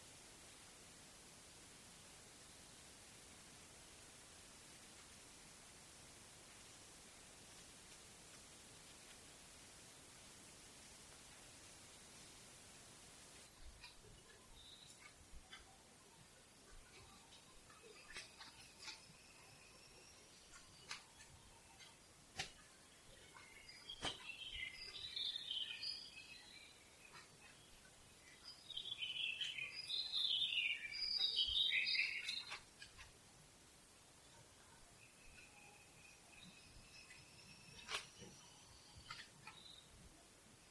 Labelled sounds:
White-browed Shortwing (Brachypteryx montana)
- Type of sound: song